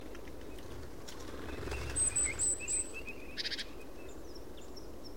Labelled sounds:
Great Tit (Parus major)
- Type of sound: warning
- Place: Straumsbukta, Norway
- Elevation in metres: 25
- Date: 2012-02-12 09:00